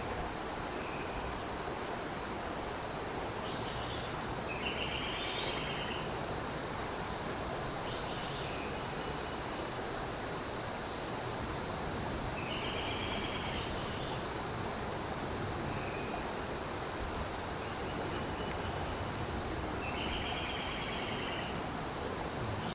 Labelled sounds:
Dusky Antbird (Cercomacroides tyrannina)
- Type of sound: song